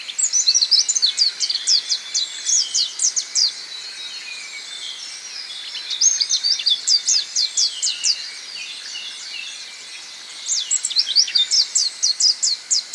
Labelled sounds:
Warbling White-eye (Zosterops japonicus)
- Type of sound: dawn song